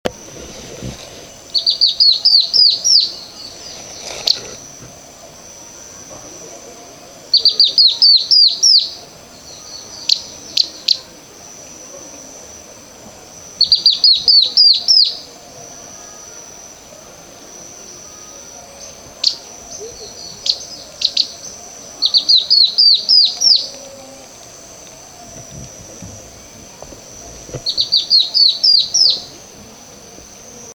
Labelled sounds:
Black-throated Antbird (Myrmophylax atrothorax)
- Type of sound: song
- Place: Bosque Chagra I / Comunidad Guacamayo - Araracuara ; Solano, Caqueta, Colombia
- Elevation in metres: 130
- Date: 2022-02-15 06:30